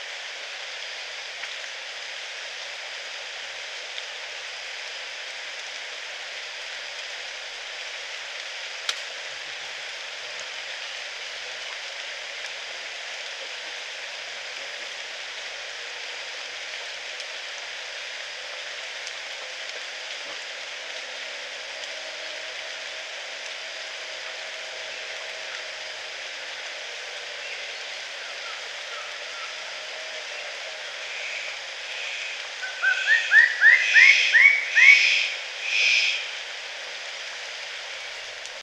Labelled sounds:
Greater Lophorina (Lophorina superba)
- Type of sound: call